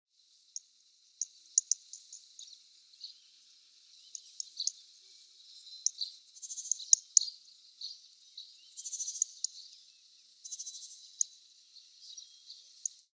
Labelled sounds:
Hodgson's Redstart (Phoenicurus hodgsoni)
- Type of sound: call
- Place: Monastery south of Lhasa, China
- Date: 2019-07-23 17:30
- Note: Calls of male bird